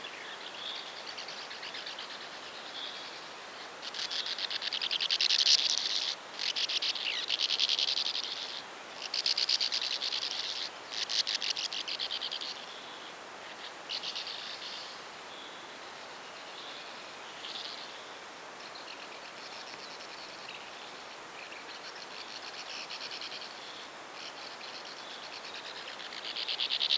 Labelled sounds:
Sand Martin (Riparia riparia)